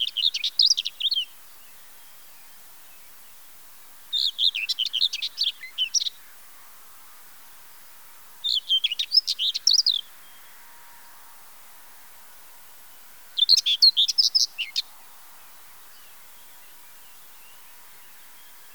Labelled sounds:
Common Whitethroat (Curruca communis)
- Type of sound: song